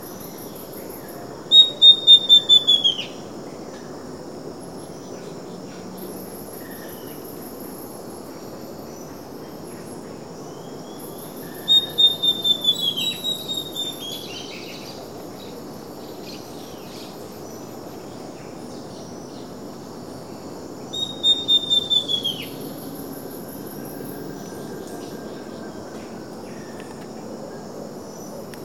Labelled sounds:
Southern Chestnut-tailed Antbird (Sciaphylax hemimelaena)
- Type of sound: song
- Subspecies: hemimelaena
- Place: Parque Zoobotânico da Universidade Federal do Acre, Brazil
- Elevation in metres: 160
- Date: 2018-08-04 06:45